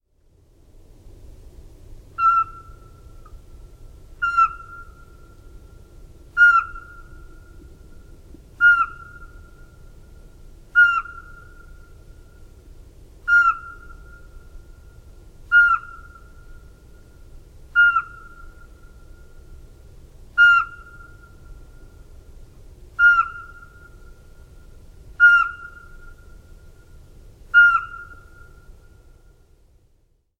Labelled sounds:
Eurasian Pygmy Owl (Glaucidium passerinum)
- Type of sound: song
- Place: Jönköping, Jönköpings län, Sweden
- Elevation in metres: 240
- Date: 2015-03-24 19:00